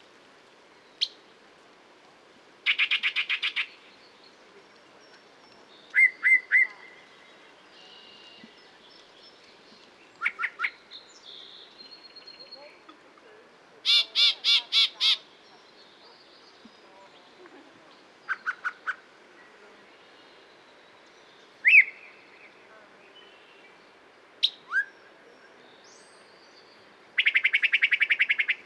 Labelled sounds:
Yellow-breasted Chat (Icteria virens)
- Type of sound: song